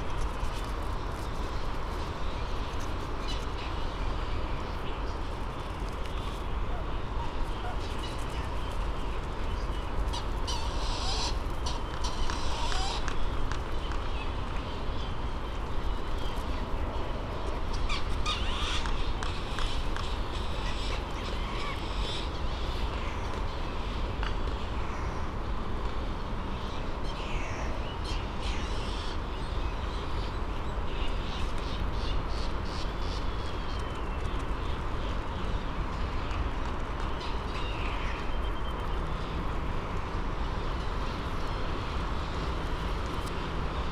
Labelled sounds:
Bonin Petrel (Pterodroma hypoleuca)